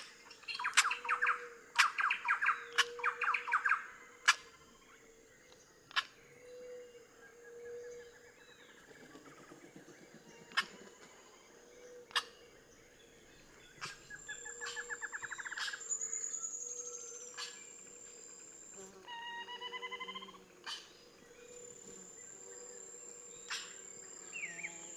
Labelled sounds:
Crested Oropendola (Psarocolius decumanus)